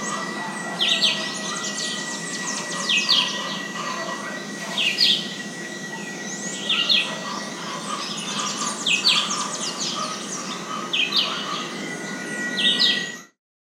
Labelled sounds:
Chivi Vireo (Vireo chivi)
- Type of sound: song